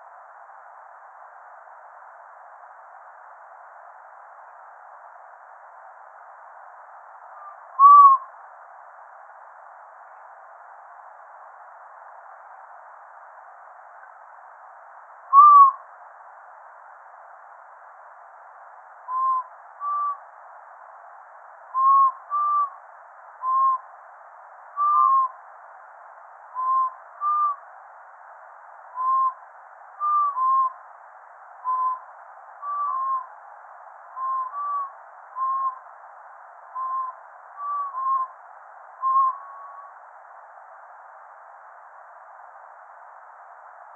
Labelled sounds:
Mindoro Scops Owl (Otus mindorensis)